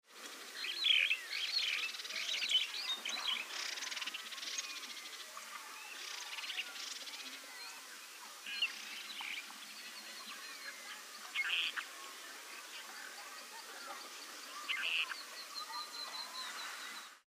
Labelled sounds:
Superb Starling (Lamprotornis superbus)
- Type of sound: call
- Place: Ruaha National Park, Iringa, Tanzania
- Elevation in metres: 1000
- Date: 2011-11-01 07:04
- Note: Small group vocalizing softly. Habitat: dry savannah near the river